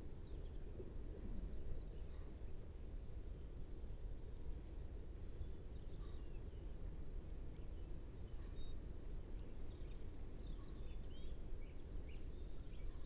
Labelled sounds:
Common Blackbird (Turdus merula)
- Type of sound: call